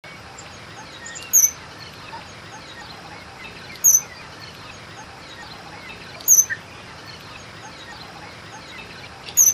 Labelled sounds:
White-headed Marsh Tyrant (Arundinicola leucocephala)
- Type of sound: song
- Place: Piscicultura - Goiânia, Goiânia, Goiás, Brazil
- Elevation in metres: 700
- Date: 2017-07-30 08:30